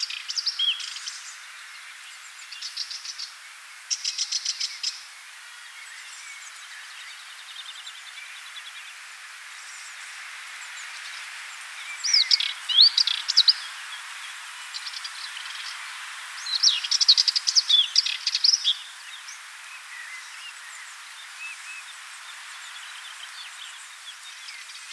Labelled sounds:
Sardinian Warbler (Curruca melanocephala)
- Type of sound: song